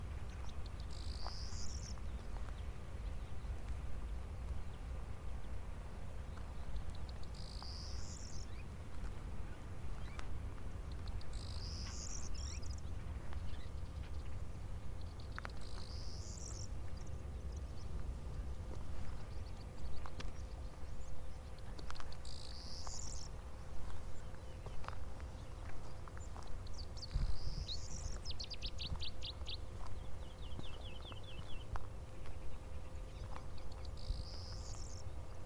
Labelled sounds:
Corn Bunting (Emberiza calandra)
- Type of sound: song
- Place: Alt Camp (near El Pla de Santa Maria), Tarragona, Catalunya, Spain
- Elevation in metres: 320
- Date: 2021-04-01 09:30
- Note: at 0:20 wood lark